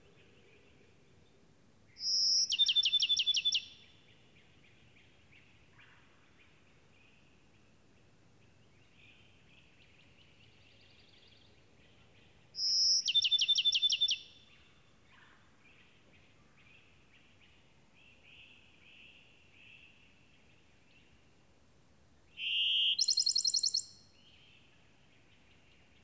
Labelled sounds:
Bachman's Sparrow (Peucaea aestivalis)
- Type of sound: song